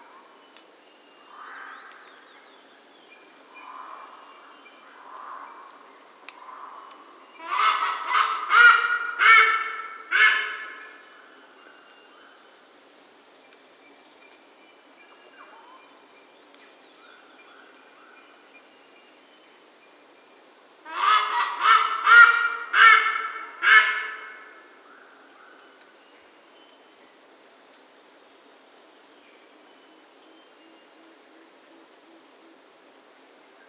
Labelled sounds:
Black-billed Brushturkey (Talegalla fuscirostris)
- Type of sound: call